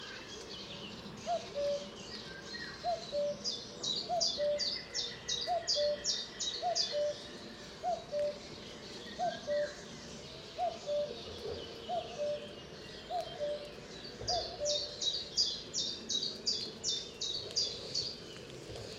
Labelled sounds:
Common Cuckoo (Cuculus canorus)
- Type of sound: song
- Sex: male
- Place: Bernissart, Hainaut, Wallonie, Belgium
- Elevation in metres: 20
- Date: 2021-05-20 07:58
- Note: Probably the same bird as XC651292